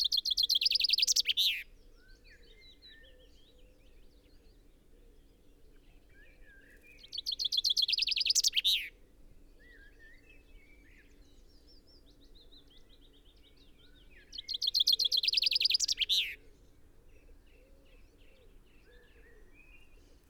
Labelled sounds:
Common Chaffinch (Fringilla coelebs)
- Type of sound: song